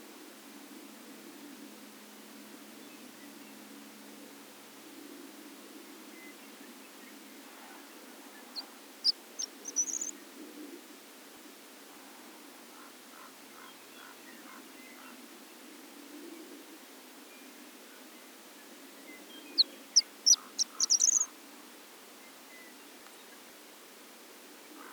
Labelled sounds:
Horned Lark (Eremophila alpestris)
- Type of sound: song